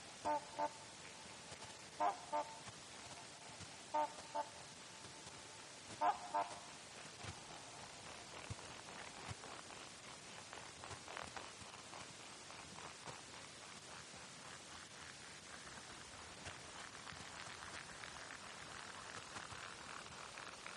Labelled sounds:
Trumpeter Swan (Cygnus buccinator)
- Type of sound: flight call